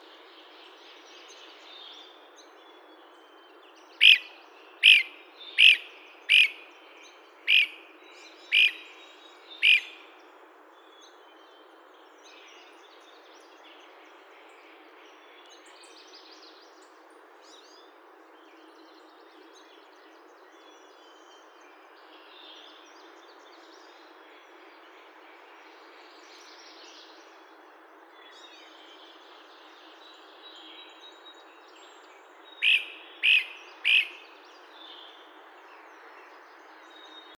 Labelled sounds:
Great Crested Flycatcher (Myiarchus crinitus)